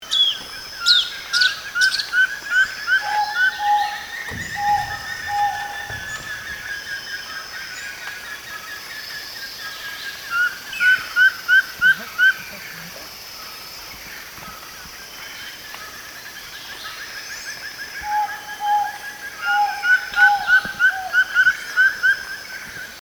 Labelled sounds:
Wing-barred Piprites (Piprites chloris)
- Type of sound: song
- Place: Cristalino Jungle Lodge, Alta Floresta, Mato Grosso, Brazil
- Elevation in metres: 260
- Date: 2018-08-19 06:30